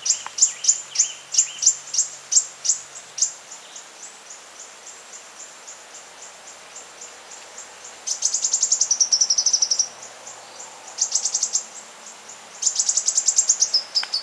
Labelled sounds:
Mrs. Gould's Sunbird (Aethopyga gouldiae)
- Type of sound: call